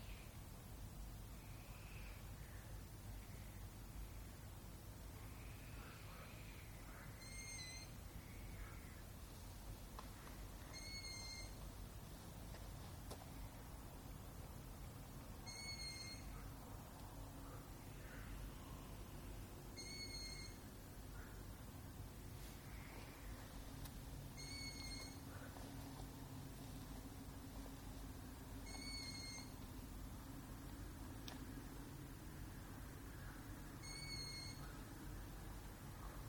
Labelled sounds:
Long-eared Owl (Asio otus)
- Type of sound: begging call